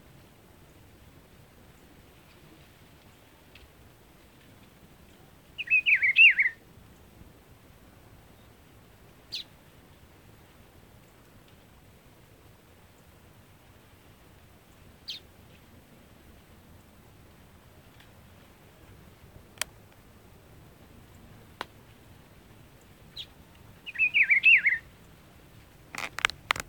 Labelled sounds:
Rufous-browed Peppershrike (Cyclarhis gujanensis)
- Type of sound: song